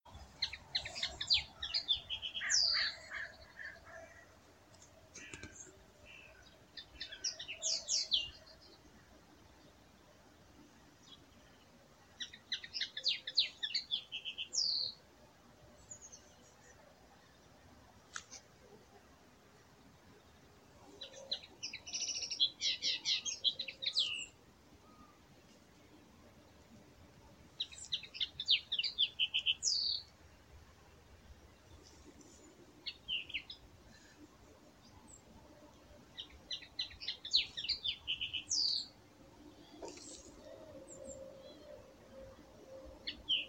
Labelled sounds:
Common Linnet (Linaria cannabina)
- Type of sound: song
- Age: adult
- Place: Ludwigsburg (near Korntal-Münchingen), Stuttgart, Baden-Württemberg, Germany
- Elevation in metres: 320
- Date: 2021-07-15 10:00